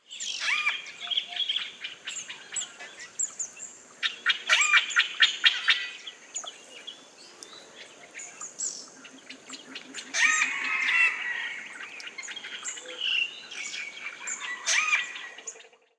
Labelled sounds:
Racket-tailed Treepie (Crypsirina temia)
- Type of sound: call
- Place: Tambon Huai Mae Priang, Amphoe Kaeng Krachan, Chang Wat Phetchaburi, Thailand
- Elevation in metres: 220
- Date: 2016-04-13 08:30